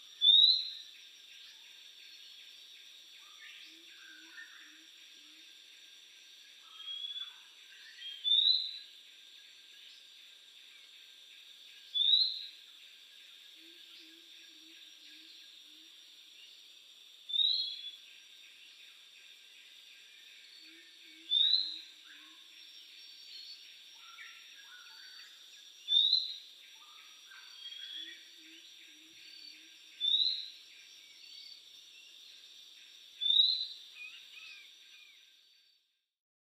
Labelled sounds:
Malayan Black-capped Babbler (Pellorneum nigrocapitatum)
- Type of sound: song